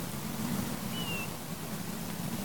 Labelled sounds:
European Golden Plover (Pluvialis apricaria)
- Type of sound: flight call, nocturnal flight call
- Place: Massena (near Villeneuve-d'Ascq), Nord, Hauts-de-France, France
- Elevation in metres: 30
- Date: 2021-11-21 23:10